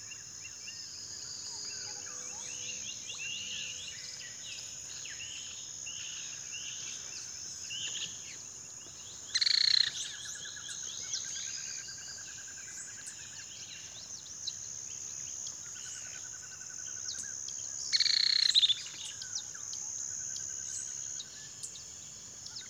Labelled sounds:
Mouse-colored Tyrannulet (Phaeomyias murina)
- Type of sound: song